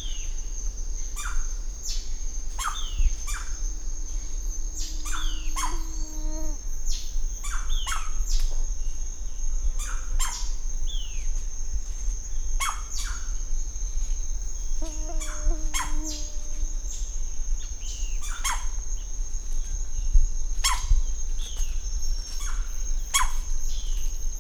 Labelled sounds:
Stresemann's Bristlefront (Merulaxis stresemanni)
- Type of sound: call